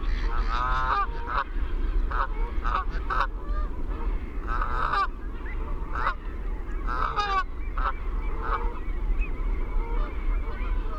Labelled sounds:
Canada Goose (Branta canadensis)
- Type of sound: call